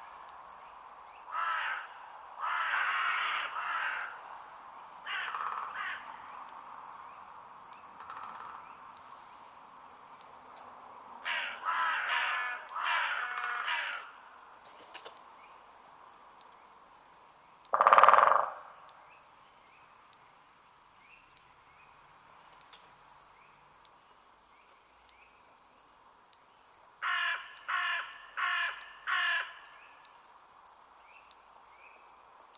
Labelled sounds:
Great Spotted Woodpecker (Dendrocopos major)